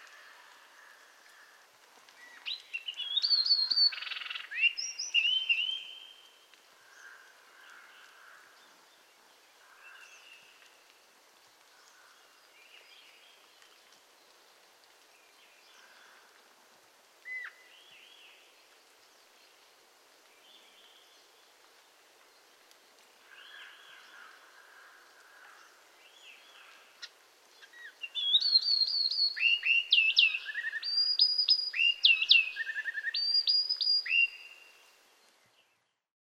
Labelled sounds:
Mountain Yellow Warbler (Iduna similis)
- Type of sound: song